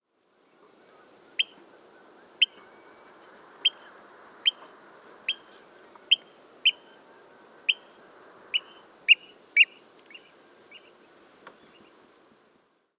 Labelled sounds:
Eurasian Oystercatcher (Haematopus ostralegus)
- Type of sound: alarm call, flight call
- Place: Skjelsviksjøen, Bindal Municipality, Nordland, Norway
- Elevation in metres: 0
- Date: 2021-06-03 19:00